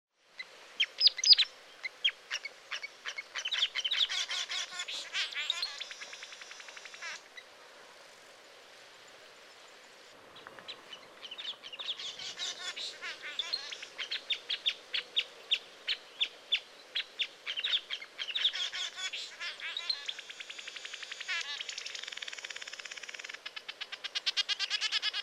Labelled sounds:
Cape Weaver (Ploceus capensis)
- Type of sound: song
- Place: Skitteryskloof, Tangua, Western Cape, South Africa
- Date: 2017-09-18 12:00